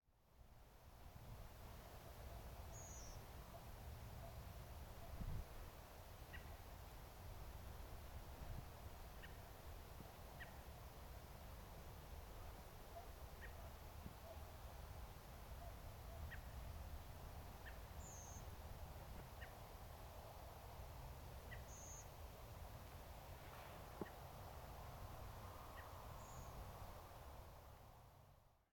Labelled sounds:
Redwing (Turdus iliacus)
- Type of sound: call, flight call
- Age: adult
- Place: La Moraña (near Arévalo), Ávila, Castilla y León, Spain
- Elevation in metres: 800
- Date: 2021-01-16 16:30
- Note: Bird perched on a pinus tree and soon it flew. In the background you can hear the claim of a blackbird